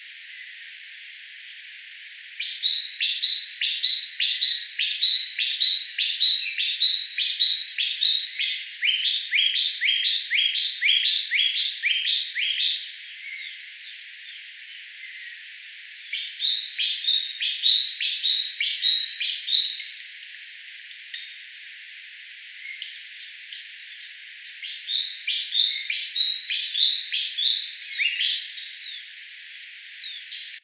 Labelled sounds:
Red-faced Cisticola (Cisticola erythrops)
- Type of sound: song
- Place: Agoro Agu Forest Reserve, Lamwo, Northern Region, Uganda
- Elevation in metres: 1900
- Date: 2016-08-10 07:30
- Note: Duetting pair